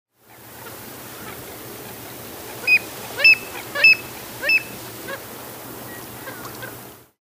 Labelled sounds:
American Avocet (Recurvirostra americana)
- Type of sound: call
- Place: Cheyenne Bottoms, Barton County, Kansas, United States
- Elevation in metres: 550
- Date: 2015-05-24 13:39
- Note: loud calls and contact calls, a few pairs feeding in shallow water